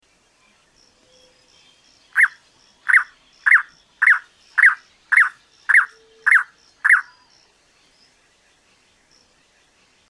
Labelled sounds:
Mato Grosso Antbird (Cercomacra melanaria)
- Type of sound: call
- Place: Pousada Piuval, Transpantaneira km 12, MT, Brazil
- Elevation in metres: 120
- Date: 2012-10-11 16:50
- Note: natural vocalizations; calls from a male bird perched low in a dense tangle in the middle of gallery forest